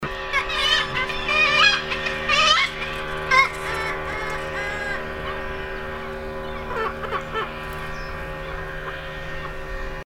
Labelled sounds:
Black-legged Kittiwake (Rissa tridactyla)
- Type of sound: call
- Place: Moskenes, Moskenes, Nordland, Norway
- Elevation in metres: 10
- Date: 2006-09-15 18:30